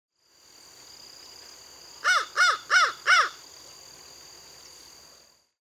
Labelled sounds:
American Crow (Corvus brachyrhynchos)
- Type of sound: call
- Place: Joe Overstreet Rd, Lake Kissimmee, Osceola County, Florida, United States
- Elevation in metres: 20
- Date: 2013-11-24 08:43
- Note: perched on fence in ranch grasslands